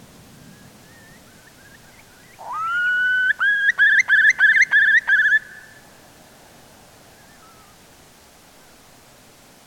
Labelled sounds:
Eurasian Curlew (Numenius arquata)
- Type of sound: song
- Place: Ireland (near Ballyvoge), Cork, County Cork, Ireland
- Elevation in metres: 50
- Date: 2021-08-01 02:00